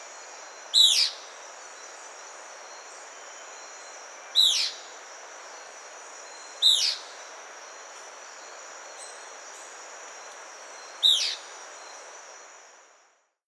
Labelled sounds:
Magdalena Antbird (Sipia palliata)
- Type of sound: call
- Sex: male
- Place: Rio Claro reserve, San Francisco, Antioquia, Colombia
- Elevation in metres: 320
- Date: 2018-07-10 06:00
- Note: same ind. as XC424705